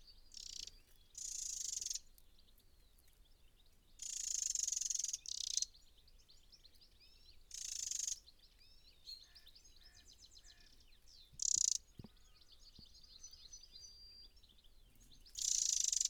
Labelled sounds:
Eurasian Wren (Troglodytes troglodytes)
- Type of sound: call